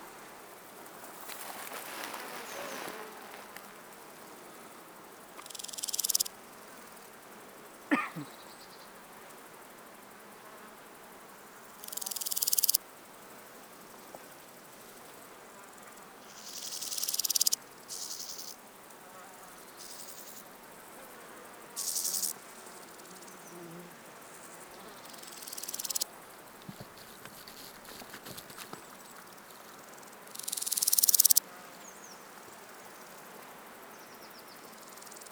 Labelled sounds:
Chorthippus apicalis
- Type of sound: calling song